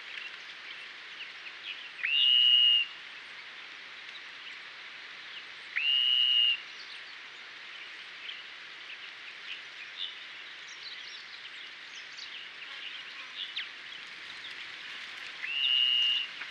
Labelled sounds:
Brubru (Nilaus afer)
- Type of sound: song